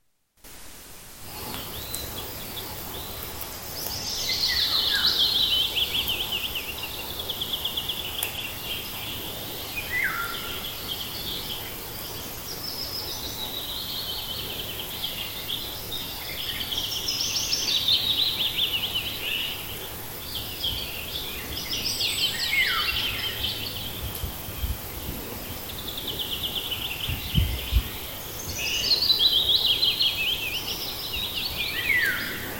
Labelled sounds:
Eurasian Golden Oriole (Oriolus oriolus)
- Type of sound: song
- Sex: male
- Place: Hjo Municipality, Västra Götalands län, Sweden
- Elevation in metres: 110
- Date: 2021-05-29 10:40